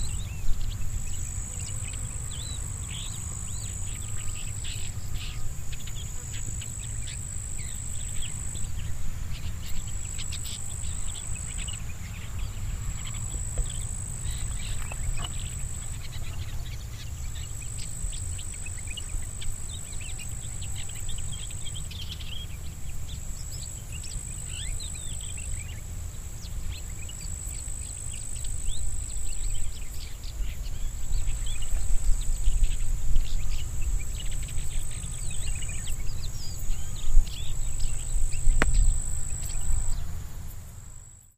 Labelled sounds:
Isabelline Shrike (Lanius isabellinus)
- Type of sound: song